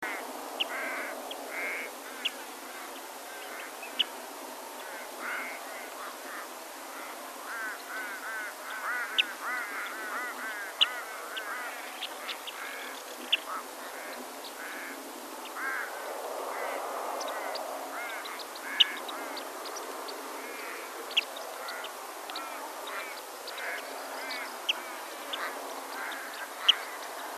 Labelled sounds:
Oriental Plover (Charadrius veredus)
- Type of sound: call
- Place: Lake Nallan, Australia
- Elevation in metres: 450
- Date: 2009-10-19